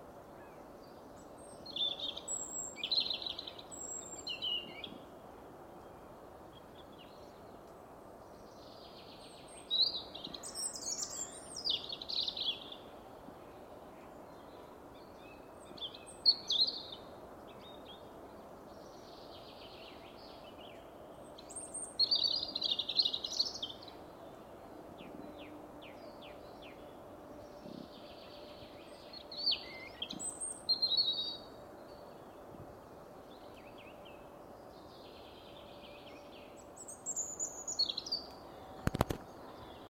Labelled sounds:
European Robin (Erithacus rubecula)
- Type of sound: song